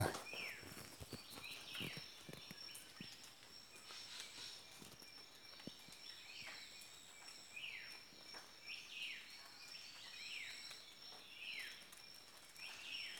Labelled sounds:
Black-faced Monarch (Monarcha melanopsis)
- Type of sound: call
- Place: Chambers Rainforest Lodge, Lake Eacham, Australia
- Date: 2023-01-18 06:30
- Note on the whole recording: Recorded on rain forest track early morning, fine weather. Also heard the species 2 or 3 other times during the 2 day stay at Chambers. Bird's position varied but seemed to be mid-elevation above the ground - not o ground or canopy. Possible Yellow-breasted Boatbill but not certain. Recorded on a samsung mobile phone